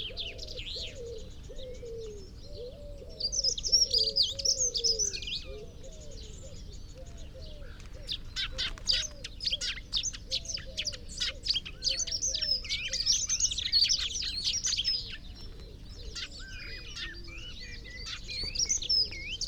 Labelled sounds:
Dunnock (Prunella modularis)
- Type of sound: song